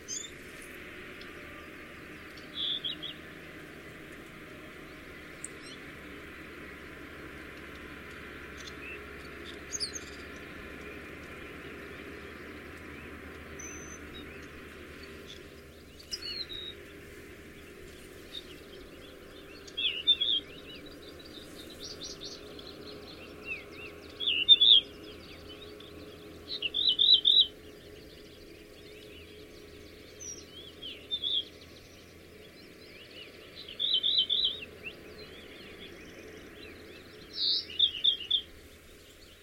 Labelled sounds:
Firethroat (Calliope pectardens)
- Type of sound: song
- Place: Erlangshan, Sichuan, China
- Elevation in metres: 2600
- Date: 2015-06-08 10:30